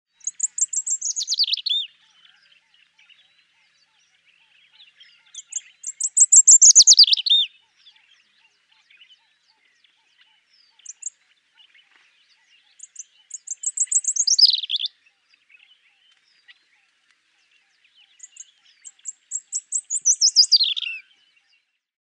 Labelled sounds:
Pink-breasted Lark (Calendulauda poecilosterna)
- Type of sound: song
- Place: Near Lembeni, Kilimanjaro, Tanzania
- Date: 2019-10-31 08:30